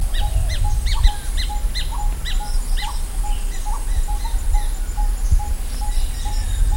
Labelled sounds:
Grey-rumped Treeswift (Hemiprocne longipennis)
- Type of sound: call
- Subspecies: longipennis
- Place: Rawa Danau, Padarincang, Serang, Banten, Indonesia
- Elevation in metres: 90
- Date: 1988-09-24 16:29